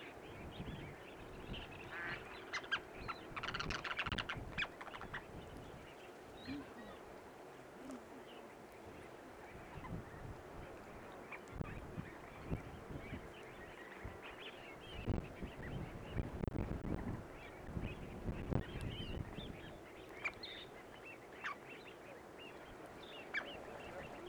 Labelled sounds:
Dunlin (Calidris alpina)